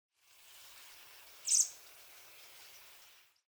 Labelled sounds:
American Robin (Turdus migratorius)
- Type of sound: flight call
- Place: Pine Island Conservation Area, Merritt Island, Florida, United States
- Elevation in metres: 0
- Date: 2014-01-17 08:55
- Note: called in short flight